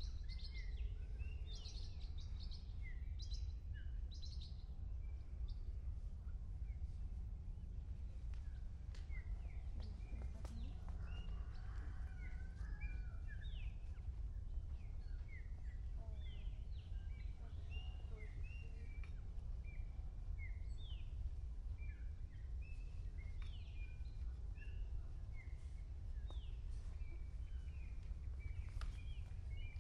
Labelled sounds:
Chopi Blackbird (Gnorimopsar chopi)
- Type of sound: song